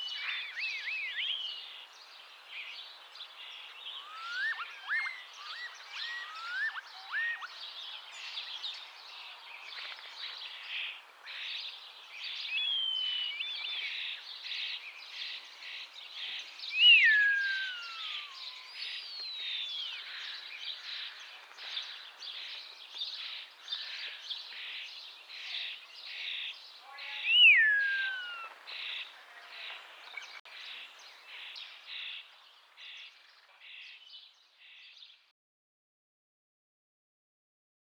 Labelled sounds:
Common Starling (Sturnus vulgaris)